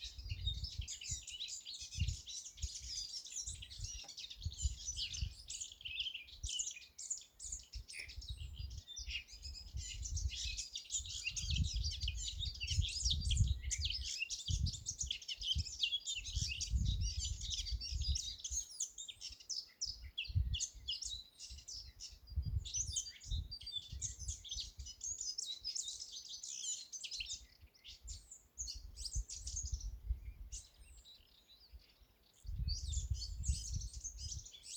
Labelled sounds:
Eurasian Blackcap (Sylvia atricapilla)
- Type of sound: song